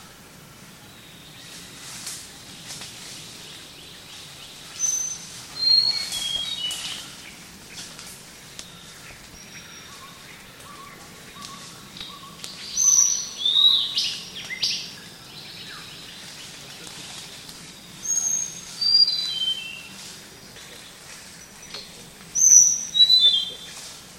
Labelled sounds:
Grey-chested Jungle Flycatcher (Cyornis umbratilis)
- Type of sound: song